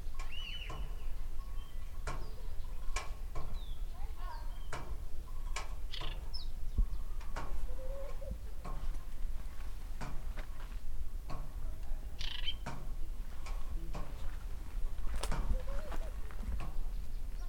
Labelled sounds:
Little Rock Thrush (Monticola rufocinereus)
- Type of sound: call